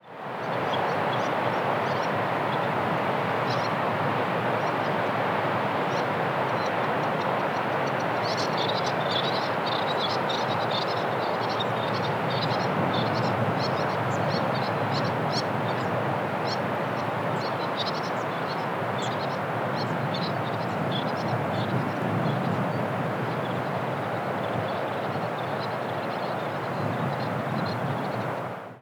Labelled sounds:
Little Tern (Sternula albifrons)
- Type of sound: flight call
- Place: Salinas da Ribeira do Almargem, Tavira, Faro, Portugal
- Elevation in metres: 0
- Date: 2021-04-23 15:37